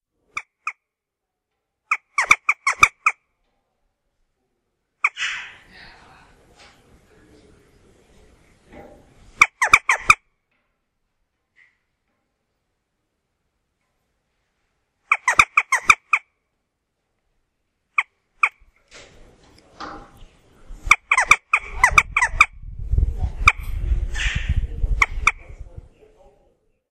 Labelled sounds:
Western Jackdaw (Coloeus monedula)
- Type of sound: begging call, call, calls
- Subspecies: spermologus
- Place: San Gimignano, Siena, Tuscany, Italy
- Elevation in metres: 320
- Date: 2012-06-07